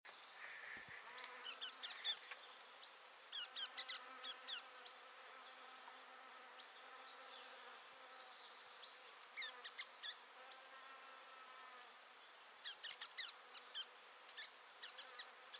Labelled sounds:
Rufous-crowned Sparrow (Aimophila ruficeps)
- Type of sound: call
- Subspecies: scottii
- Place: Round Valley, Chiricahua Mountains, Cochise Co., Arizona, United States
- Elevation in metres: 1300
- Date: 2008-09-22 07:56
- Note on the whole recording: 4th cut; interactions of family group